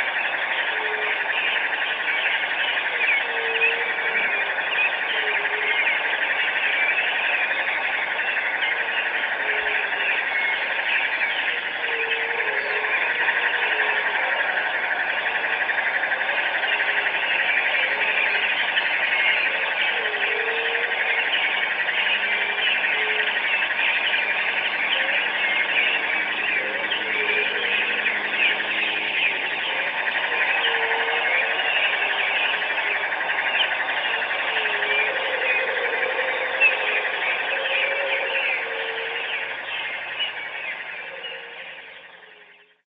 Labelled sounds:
Greater Ani (Crotophaga major)
- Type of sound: song